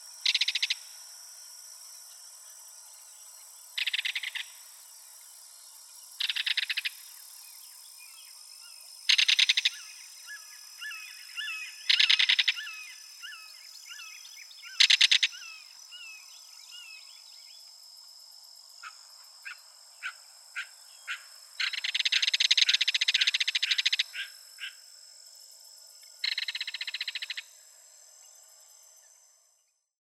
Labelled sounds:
Belted Kingfisher (Megaceryle alcyon)
- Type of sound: flight call